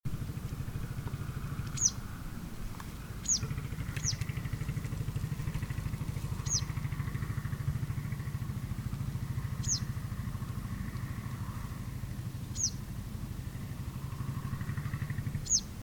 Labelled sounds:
Citrine Wagtail (Motacilla citreola)
- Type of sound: flight call
- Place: saldi pond, India
- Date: 2012-02-08